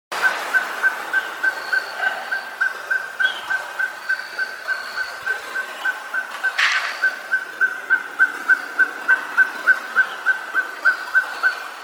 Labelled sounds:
Austral Pygmy Owl (Glaucidium nana)
- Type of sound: call
- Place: Bariloche, Río Negro, Argentina
- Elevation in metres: 908
- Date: 2016-12-30 19:00
- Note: noise reduction (it was recorder with phone; original record has very low signal to noise ratio) and then band passing filtering. bird was in the canopy first brigther stars were visible I'm not sure it was a call or song type soud